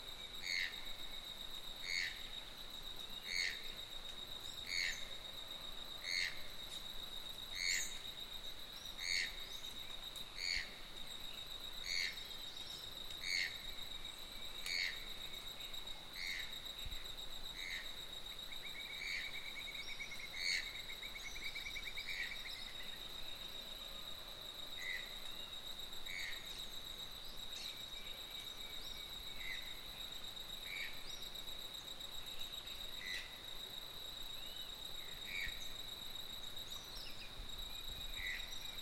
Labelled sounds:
Channel-billed Toucan (Ramphastos vitellinus)
- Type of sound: song
- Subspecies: ariel
- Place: Rio Bonito de Baixo - Nova Friburgo - RJ, Brazil
- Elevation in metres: 850
- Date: 2016-05-08 07:30
- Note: Forest edge